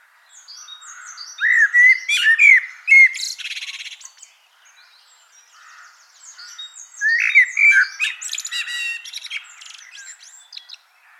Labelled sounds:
Common Blackbird (Turdus merula)
- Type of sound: song